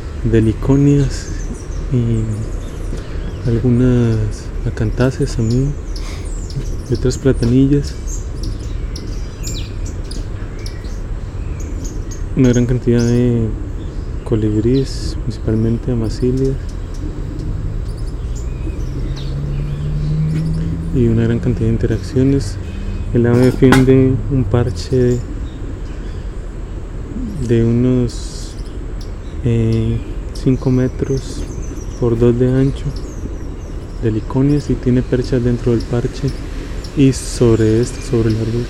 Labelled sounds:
Scaly-breasted Hummingbird (Phaeochroa cuvierii)
- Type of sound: song